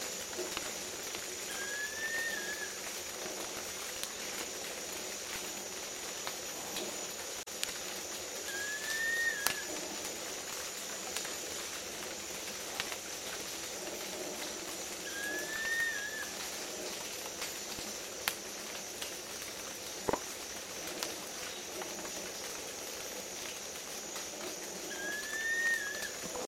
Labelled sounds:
Rufous-tailed Flatbill (Ramphotrigon ruficauda)
- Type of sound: call
- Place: Allpahuayo Mishana National Reserve, Loreto, Peru
- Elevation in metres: 100
- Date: 2012-03-28 13:30
- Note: Taken from video during heavy rain